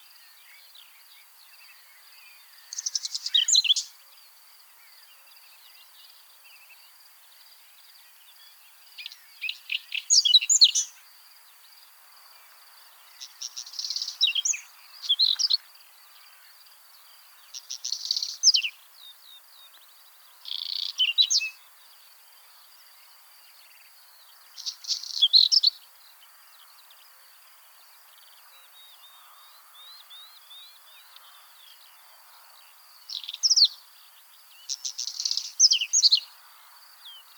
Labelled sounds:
Whinchat (Saxicola rubetra)